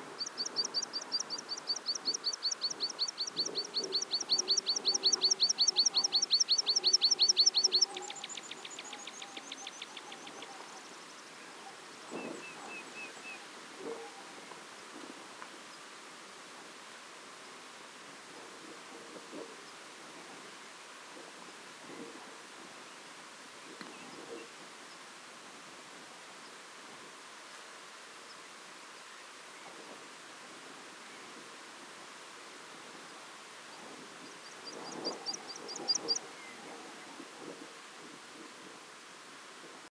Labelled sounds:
Meadow Pipit (Anthus pratensis)